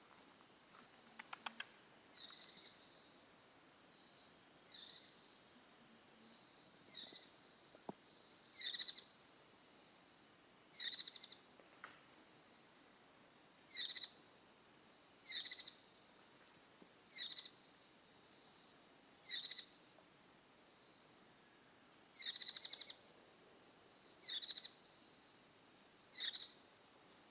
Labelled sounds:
Crested White-eye (Heleia dohertyi)
- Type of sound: call
- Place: Waigete, Kabupaten Sikka, Nusa Tenggara Timur, Indonesia
- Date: 1998-09-10